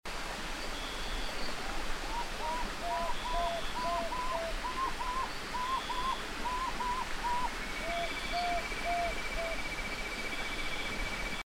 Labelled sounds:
Bare-shanked Screech Owl (Megascops clarkii)
- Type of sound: call
- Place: Fortuna Forest Reserve, Chiriquí, Panama
- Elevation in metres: 900
- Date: 2010-11-14
- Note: Two birds, one with higher pitch giving alternative call